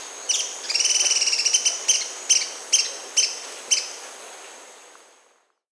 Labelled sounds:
Panamanian Tyrannulet (Phylloscartes flavovirens)
- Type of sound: call
- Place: San Francisco NR, Torti, Panama
- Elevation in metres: 140
- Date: 2019-02-24 08:30